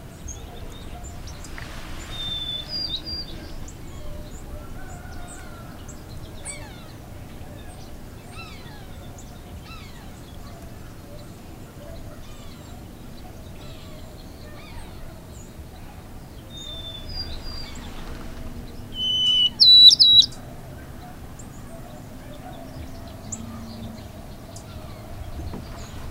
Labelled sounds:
White-crowned Sparrow (Zonotrichia leucophrys)
- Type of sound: song